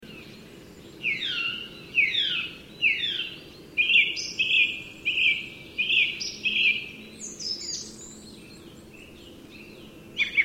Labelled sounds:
Song Thrush (Turdus philomelos)
- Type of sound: song
- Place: Allevard, Isère, Auvergne-Rhône-Alpes, France
- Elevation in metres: 1100
- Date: 2019-03-23 10:30